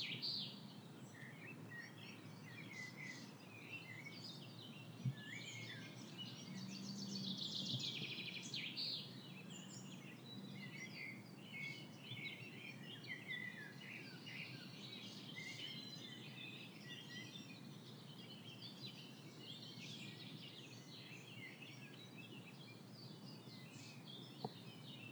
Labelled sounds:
Eurasian Blackcap (Sylvia atricapilla)